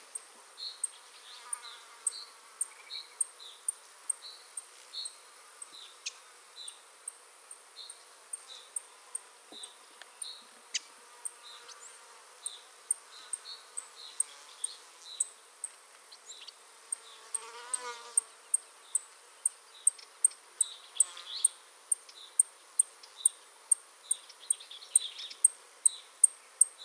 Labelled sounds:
Five-striped Sparrow (Amphispizopsis quinquestriata)
- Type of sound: alarm call
- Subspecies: septentrionalis
- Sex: male
- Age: adult
- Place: Nogales, Santa Cruz County, Arizona, United States
- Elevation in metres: 1100
- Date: 2020-05-25 11:21